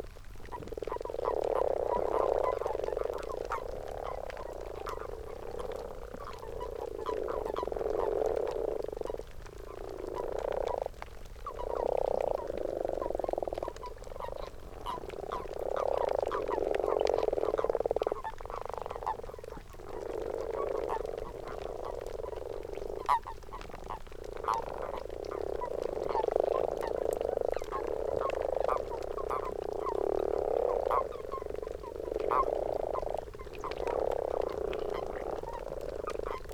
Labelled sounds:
Common Frog (Rana temporaria)
- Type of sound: advertisement call